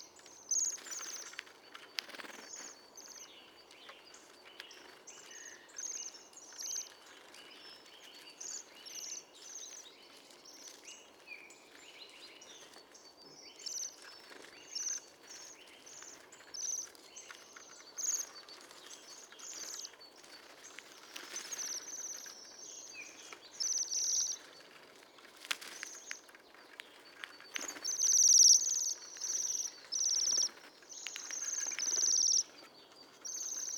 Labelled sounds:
Bohemian Waxwing (Bombycilla garrulus)
- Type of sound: call